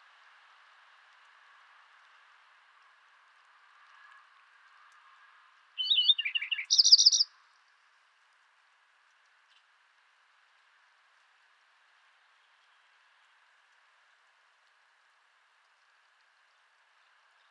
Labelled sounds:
Lincoln's Sparrow (Melospiza lincolnii)
- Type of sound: song